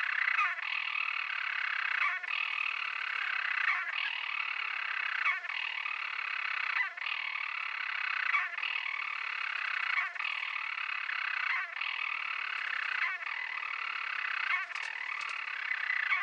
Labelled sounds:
European Storm Petrel (Hydrobates pelagicus)